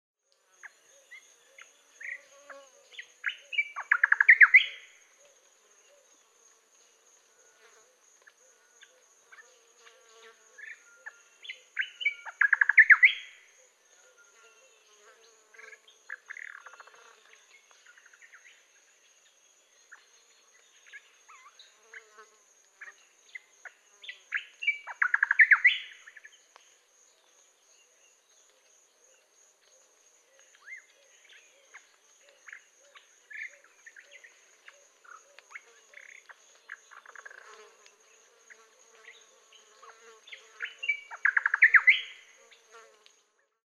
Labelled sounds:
Eastern Nicator (Nicator gularis)
- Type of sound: song
- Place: Mutulanganga area, Southern province, Zambia
- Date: 2017-12-06 10:00